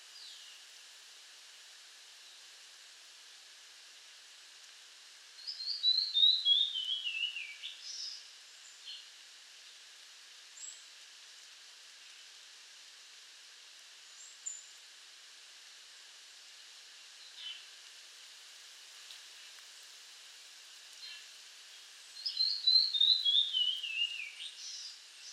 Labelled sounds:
Canyon Wren (Catherpes mexicanus)
- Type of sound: song